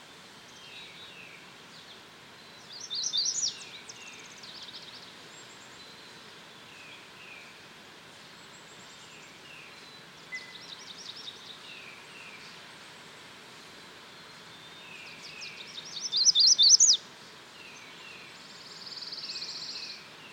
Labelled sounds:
Magnolia Warbler (Setophaga magnolia)
- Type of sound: song
- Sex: male
- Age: adult
- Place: Cow Path Lane, Hollis, Hillsborough County, New Hampshire, United States
- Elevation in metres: 90
- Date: 2021-05-12 06:00